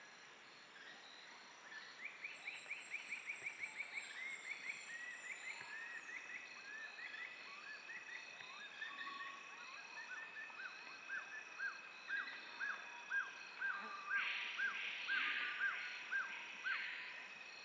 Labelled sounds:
Brown-banded Puffbird (Notharchus ordii)
- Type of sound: song
- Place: 10km West of Nueva Esperanza, Federico Roman, Pando Department, Bolivia
- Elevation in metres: 140
- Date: 2022-10-14 10:47
- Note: we encountered this songs in a mixed species feeding group, probably the Piha's are resident